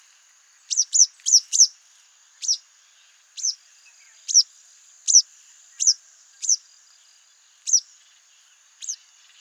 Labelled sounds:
Eastern Yellow Wagtail (Motacilla tschutschensis)
- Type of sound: flight call
- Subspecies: taivana
- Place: Hong Kong, Lok Ma Chau, New Territories, China
- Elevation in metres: 10
- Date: 2020-01-10 08:00
- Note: Flushed in area of wet agriculture. Normalised, 24dB HP filter at 1,500Hz